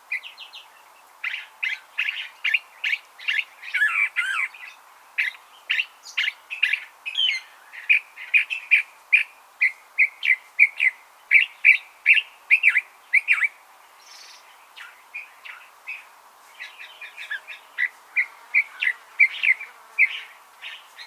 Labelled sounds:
California Thrasher (Toxostoma redivivum)
- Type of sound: song